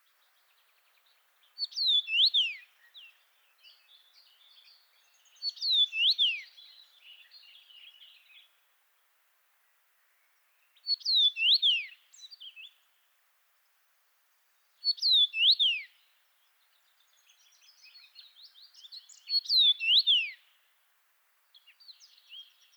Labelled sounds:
Common Rosefinch (Carpodacus erythrinus)
- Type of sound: song